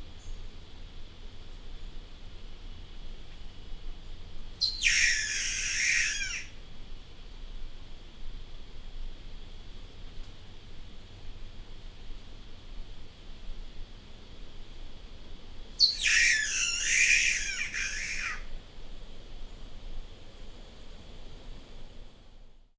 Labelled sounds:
Green Catbird (Ailuroedus crassirostris)
- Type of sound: call